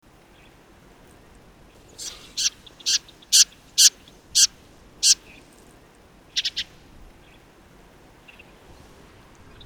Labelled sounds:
Cobb's Wren (Troglodytes cobbi)
- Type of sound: call
- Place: Carcass Island, Falkland Islands, United Kingdom
- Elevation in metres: 10
- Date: 2015-02-07 17:10
- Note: natural vocalization; calls from the same bird as in XC254442